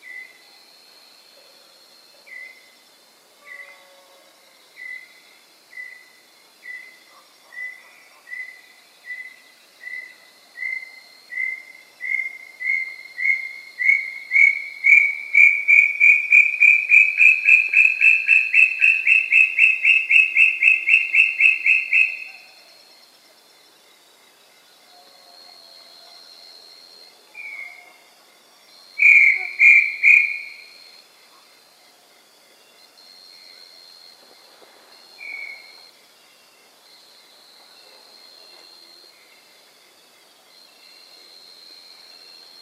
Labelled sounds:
Brown Tinamou (Crypturellus obsoletus)
- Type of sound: song